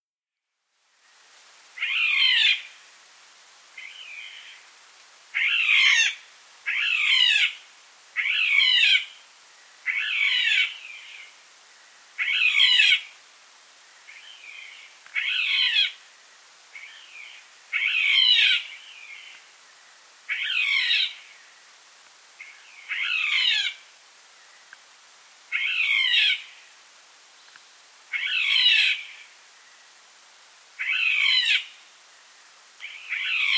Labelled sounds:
Black-headed Oriole (Oriolus larvatus)
- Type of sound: alarm call, call
- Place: Ndlambe Local Municipality (near Port Alfred), Western District, Eastern Cape, South Africa
- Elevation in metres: 60
- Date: 2022-06-02 11:29
- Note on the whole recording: Bird giving harsh notes, answered eventually by a single-note liquid call. In a clearing in valley bush